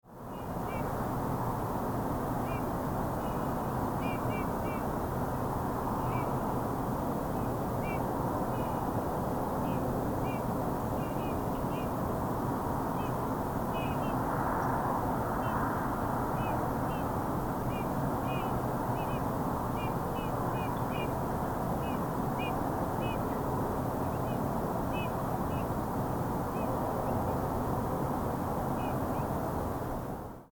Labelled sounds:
Eurasian Bullfinch (Pyrrhula pyrrhula)
- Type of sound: flight call, nocturnal flight call
- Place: Pihlajamäki, Helsinki, Uusimaa, Finland
- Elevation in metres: 40
- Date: 2019-10-27 06:18